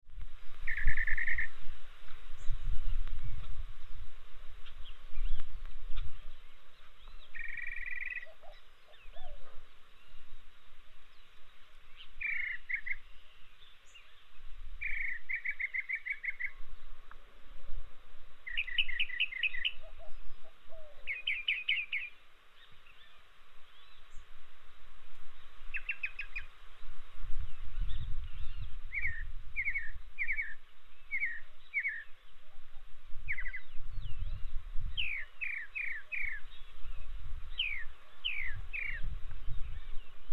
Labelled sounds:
Tropical Mockingbird (Mimus gilvus)
- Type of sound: song
- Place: Metapán, Municipio de Metapán, Santa Ana, El Salvador
- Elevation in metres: 460
- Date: 2016-02-24 14:00